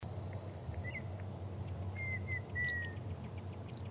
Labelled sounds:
Red-winged Tinamou (Rhynchotus rufescens)
- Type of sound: song
- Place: Patrocínio, Minas Gerais State, Brazil
- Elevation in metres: 950
- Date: 2022-09-02 08:00